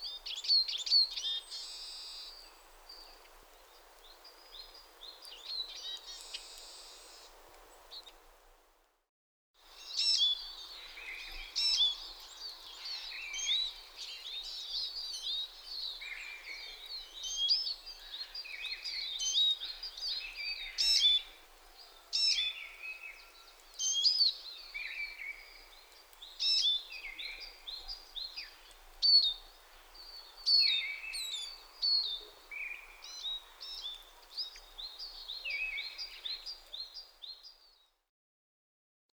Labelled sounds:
Eurasian Siskin (Spinus spinus)